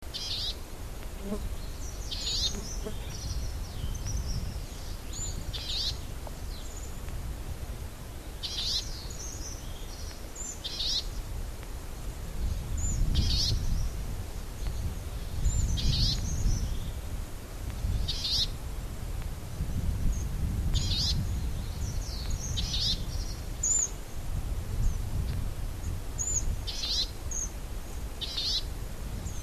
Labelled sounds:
Golden-winged Sunbird (Drepanorhynchus reichenowi)
- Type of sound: call
- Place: Gatamaiyo Forest Reserve, North of Nairobi, Kenya
- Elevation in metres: 2380
- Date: 2011-12-10
- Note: Pair nesting - male calling